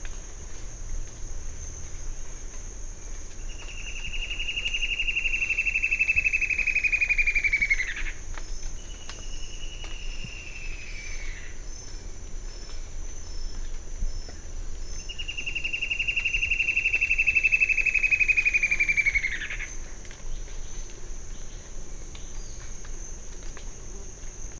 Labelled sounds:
White-browed Antbird (Myrmoborus leucophrys)
- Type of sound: song